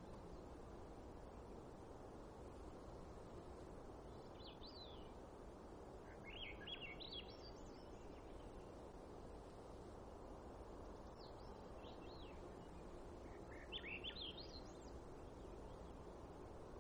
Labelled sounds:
Swainson's Thrush (Catharus ustulatus)
- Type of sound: song